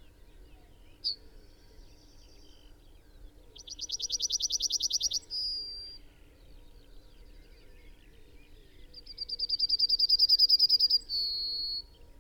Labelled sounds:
Yellowhammer (Emberiza citrinella)